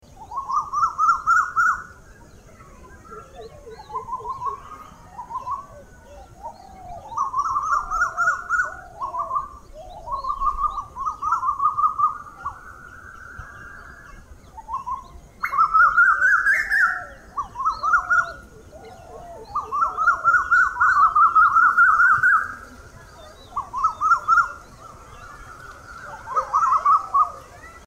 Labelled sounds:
Asian Koel (Eudynamys scolopaceus)
- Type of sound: call, song
- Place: Aldona, North Goa, Goa, India
- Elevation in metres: 0
- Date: 2012-04-20 18:36